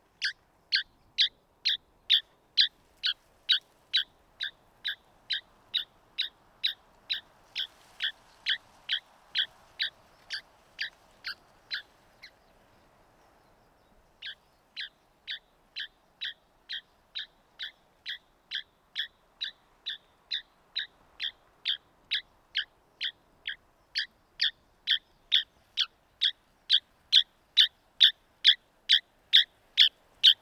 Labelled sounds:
Neblina Tapaculo (Scytalopus altirostris)
- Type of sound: song